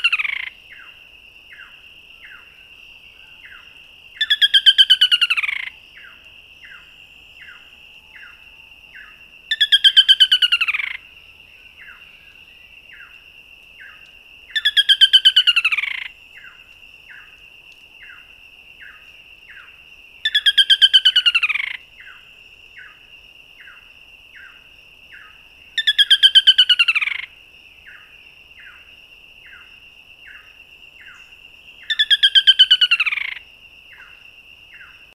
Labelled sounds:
Buff-throated Foliage-gleaner (Automolus ochrolaemus)
- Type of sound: song